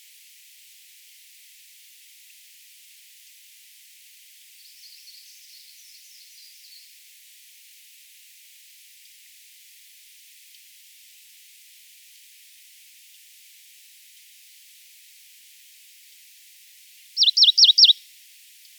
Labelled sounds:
Dusky Warbler (Phylloscopus fuscatus)
- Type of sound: song